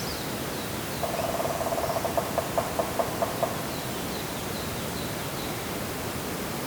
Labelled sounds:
Grey-headed Woodpecker (Picus canus)
- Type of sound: drumming
- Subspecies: sanguiniceps
- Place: Pangot, Nainital, Uttarakhand, India
- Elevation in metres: 1900
- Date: 2011-02-17 12:00
- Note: Zooom H2 (44/16) Audacity (Amplification with peak set at -6dB + High Pass Filter set at 300 Hz)